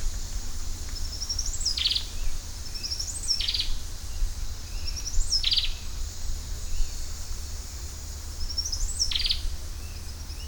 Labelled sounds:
Bay Wren (Cantorchilus nigricapillus)
- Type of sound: song